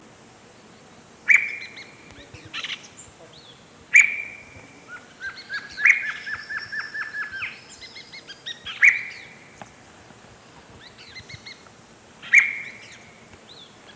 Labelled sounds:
Black-crested Antshrike (Sakesphorus canadensis)
- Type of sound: call, song
- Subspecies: pulchellus
- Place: Guadeloupe area, Lara, Venezuela
- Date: 2000-07-22 11:00
- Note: ID certainty 100%. (Archiv. tape 111 side A track 46 seq. A)